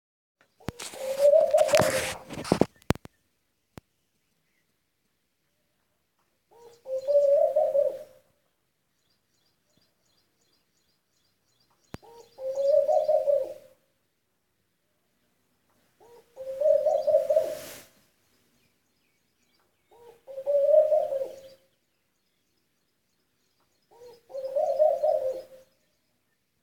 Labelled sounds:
Laughing Dove (Spilopelia senegalensis)
- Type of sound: song
- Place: Ezor Ashkelon (near Ashkelon), Ashkelon, South District, Israel
- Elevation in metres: 60
- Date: 2017-06-06 11:00
- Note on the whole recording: The recorded file was converted from m43 to mp3